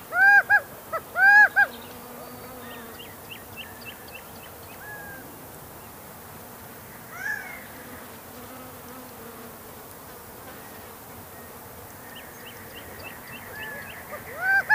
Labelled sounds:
Gambel's Quail (Callipepla gambelii)